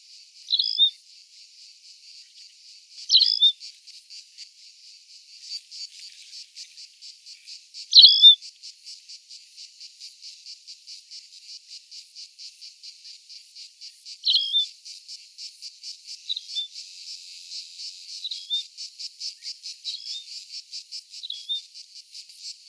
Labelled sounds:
Tawny Pipit (Anthus campestris)
- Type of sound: song
- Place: Tarquinia, Provincia di Viterbo, Lazio, Italy
- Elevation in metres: 170
- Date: 2017-06-23 07:00